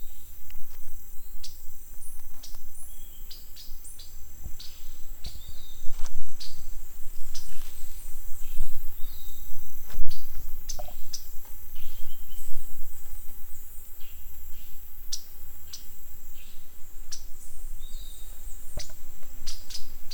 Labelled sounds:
Dusky-faced Tanager (Mitrospingus cassinii)
- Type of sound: song
- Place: San Francisco Nature Reserve, Torti, Panama
- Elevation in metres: 320
- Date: 2019-02-07 09:25